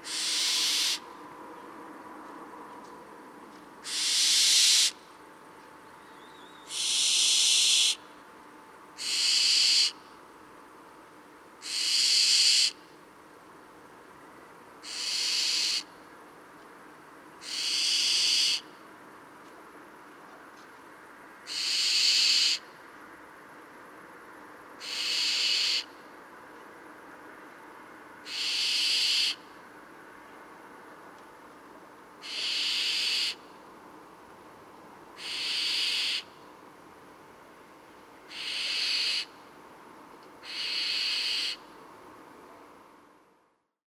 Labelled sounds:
Western Barn Owl (Tyto alba)
- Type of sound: begging call